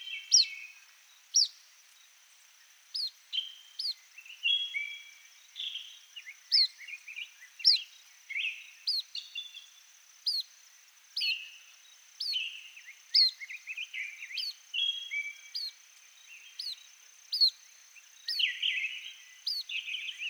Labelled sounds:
Yellow-bellied Flycatcher (Empidonax flaviventris)
- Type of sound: call